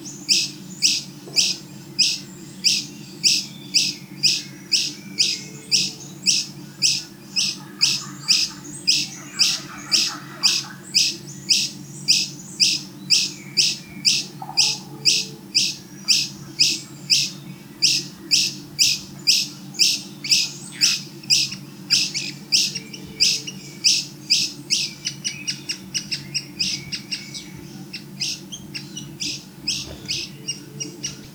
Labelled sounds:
Long-billed Hermit (Phaethornis longirostris)
- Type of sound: song
- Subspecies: longirostris
- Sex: male
- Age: adult
- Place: Casa Blanca, Jesús Carranza, Veracruz, Mexico
- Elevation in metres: 70
- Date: 2023-04-10 09:30